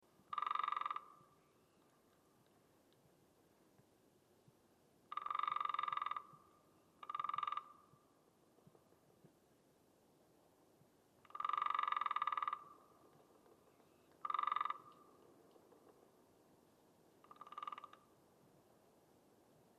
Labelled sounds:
Arizona Woodpecker (Leuconotopicus arizonae)
- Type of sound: drumming
- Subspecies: arizonae
- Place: Cave Creek Canyon, Main Fork, Chiricahua Mountains, Cochise County, Arizona, United States
- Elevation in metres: 1500
- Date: 2021-01-02 12:24